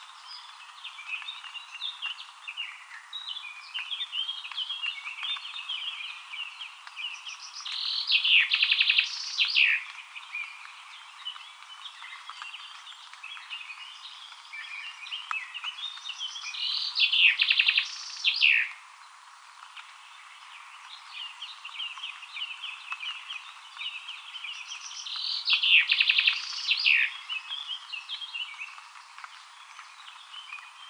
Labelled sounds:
Common Chaffinch (Fringilla coelebs)
- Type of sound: song